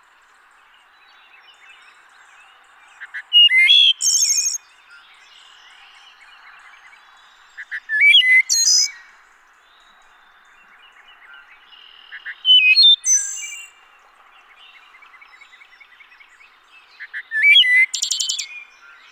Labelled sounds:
Wood Thrush (Hylocichla mustelina)
- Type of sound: song